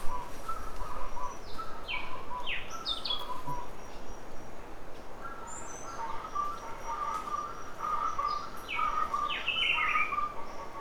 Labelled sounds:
Golden-fronted Greenlet (Pachysylvia aurantiifrons)
- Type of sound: song